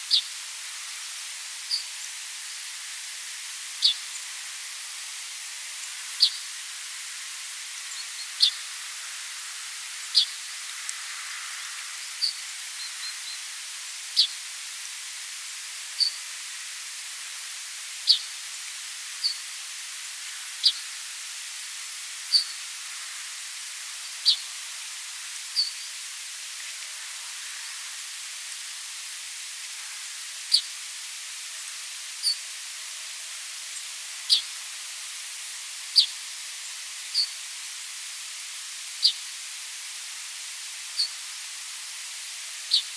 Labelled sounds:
Yellowhammer (Emberiza citrinella)
- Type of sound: call